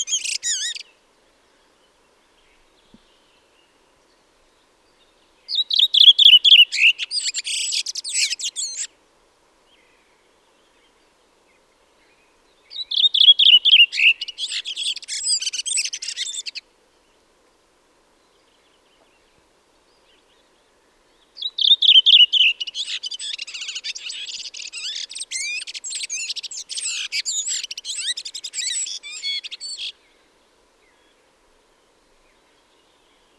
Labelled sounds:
Redwing (Turdus iliacus)